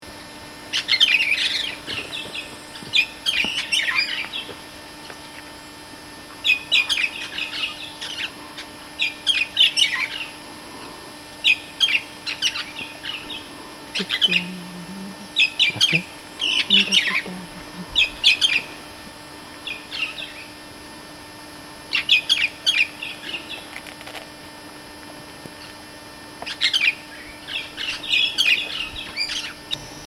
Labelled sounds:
Brown-hooded Parrot (Pyrilia haematotis)
- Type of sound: call
- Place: Altos del Maria, Panama
- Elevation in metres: 800
- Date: 2006-09-27 9:00
- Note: A small flock, perched